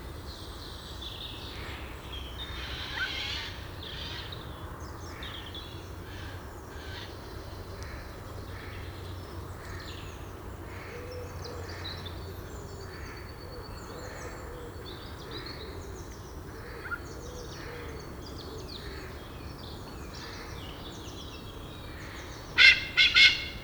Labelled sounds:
Lady Amherst's Pheasant (Chrysolophus amherstiae)
- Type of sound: call